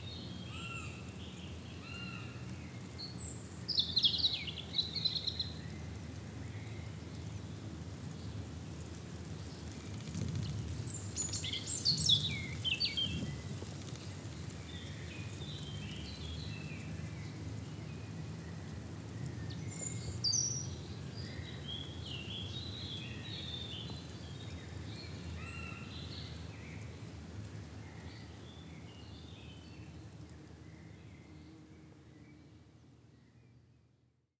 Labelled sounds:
European Robin (Erithacus rubecula)
- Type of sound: song